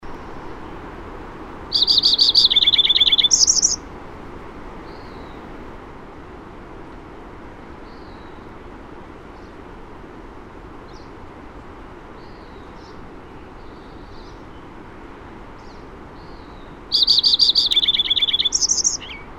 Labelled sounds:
Lincoln's Sparrow (Melospiza lincolnii)
- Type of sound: song
- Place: Beartrap Meadow, Tahoe National Forest (near Calpine), Sierra, California, United States
- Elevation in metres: 2100
- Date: 2000-06-17 07:16
- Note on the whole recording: in pines on bank of stream